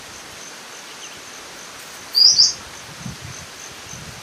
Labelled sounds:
White-lored Tyrannulet (Ornithion inerme)
- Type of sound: song
- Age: adult
- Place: Reserva Natural da Vale - Linhares, Espirito Santo, Brazil
- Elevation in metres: 70
- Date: 2019-10-18 8:33